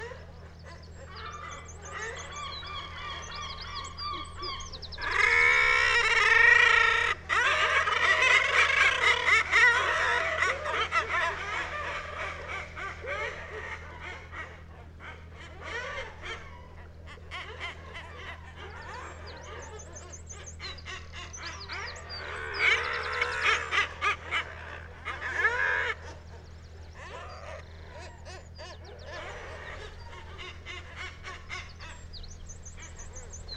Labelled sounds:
Common Murre (Uria aalge)
- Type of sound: call
- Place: Wicklow, County Wicklow, Ireland
- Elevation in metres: 0
- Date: 2022-05-03 5:30